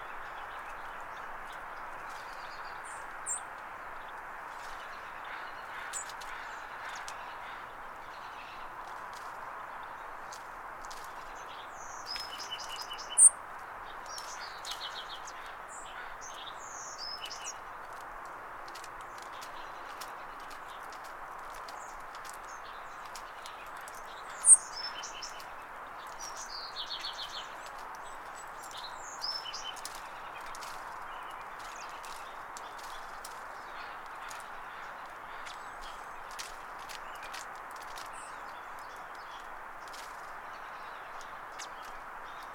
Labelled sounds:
Sooty Fox Sparrow (Passerella unalaschcensis)